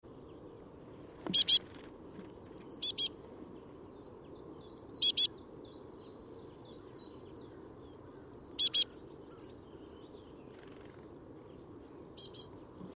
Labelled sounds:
Eurasian Blue Tit (Cyanistes caeruleus)
- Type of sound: song
- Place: Kirschgartshausen, Mannheim, Germany
- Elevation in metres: 97
- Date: 2010-04-05 08:36